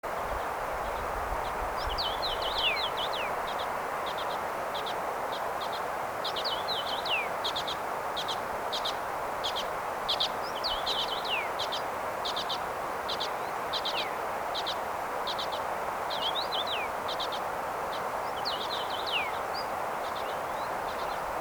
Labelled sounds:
Common Redpoll (Acanthis flammea)
- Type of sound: flight call
- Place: Momskiy Natsional'nyy Ulus, Sakha Republic, Russian Federation
- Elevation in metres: 1200
- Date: 2021-06-27 08:00